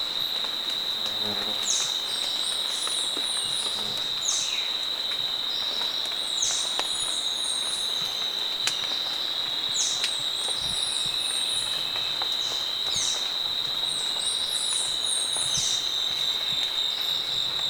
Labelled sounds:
Slaty Antwren (Myrmotherula schisticolor)
- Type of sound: call